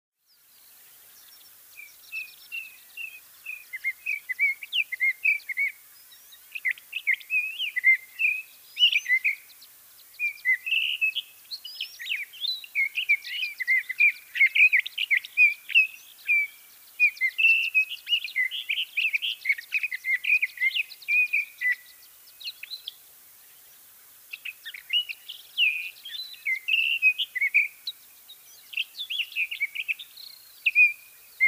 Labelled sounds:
Sage Thrasher (Oreoscoptes montanus)
- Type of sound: song
- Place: Mono Lake, south end, California, United States
- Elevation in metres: 2000
- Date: 2022-05-27 06:00